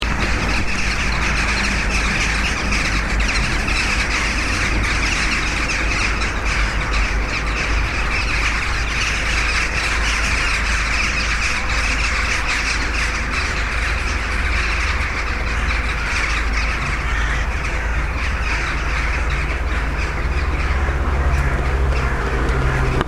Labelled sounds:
Western Jackdaw (Coloeus monedula)
- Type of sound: call
- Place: Tübingen, Baden-Württemberg, Germany
- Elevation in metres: 330
- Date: 2011-03-04 18:00
- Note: flying excitedly around the night roost (midst in town); some 150 birds